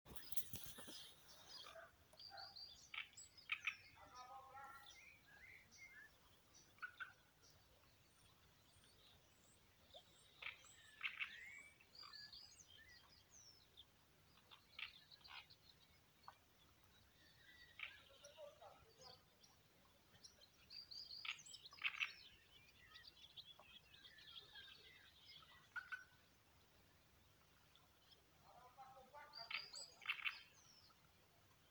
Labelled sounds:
Great Reed Warbler (Acrocephalus arundinaceus)
- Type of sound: subsong
- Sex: male
- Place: Gmina Stepnica (near Kopice), Powiat goleniowski, Zachodniopomorskie, Poland
- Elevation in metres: 0
- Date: 2021-05-02 12:00